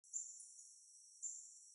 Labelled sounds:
Yellow-olive Flatbill (Tolmomyias sulphurescens)
- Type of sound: call
- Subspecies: aequatorialis
- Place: Loja, Ecuador
- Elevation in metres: 480
- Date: 2014-04-17 07:00